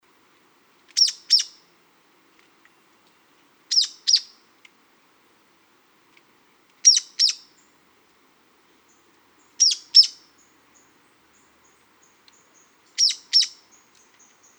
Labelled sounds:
Rufous-tailed Antbird (Drymophila genei)
- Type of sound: call
- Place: Itatiaia National Park. Agulhas Negras road, Brazil
- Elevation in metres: 1800
- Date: 2001-03-16 16:11
- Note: High altitude montane forest. In dry bamboo. Single bird